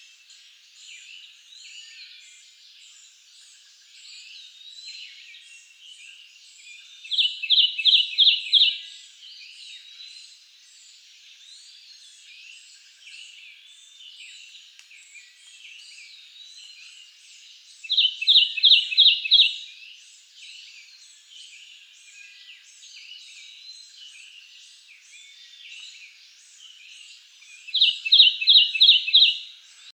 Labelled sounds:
Kentucky Warbler (Geothlypis formosa)
- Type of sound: dawn song